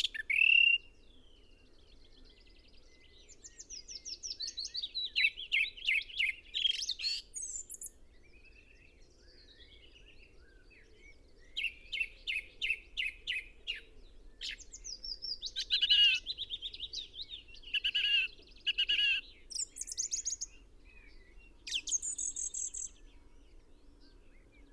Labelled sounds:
Song Thrush (Turdus philomelos)
- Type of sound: song